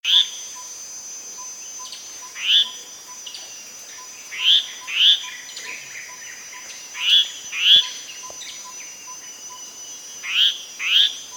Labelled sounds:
Black-collared Apalis (Oreolais pulcher)
- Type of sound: call
- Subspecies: pulcher
- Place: Kakamega Forest, Kenya
- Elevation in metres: 1600
- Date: 2023-04-13 15:30